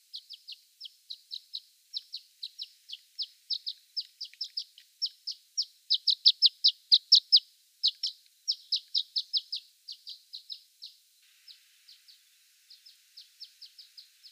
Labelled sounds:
Violet-green Swallow (Tachycineta thalassina)
- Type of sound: flight dawn song